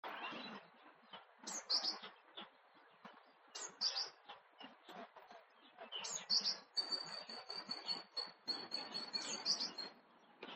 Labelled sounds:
Japanese Tit (Parus minor)
- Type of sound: call
- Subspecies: minor
- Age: adult
- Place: Shanghai, Shang Hai Shi, China
- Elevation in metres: 0
- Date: 2021-02-05 11:59